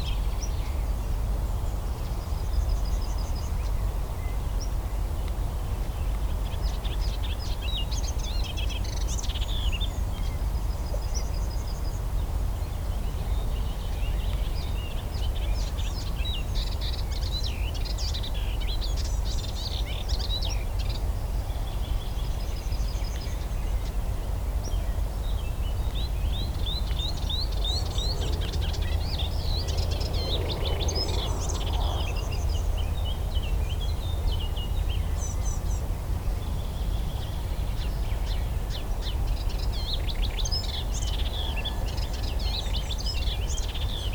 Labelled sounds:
Melodious Warbler (Hippolais polyglotta)
- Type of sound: song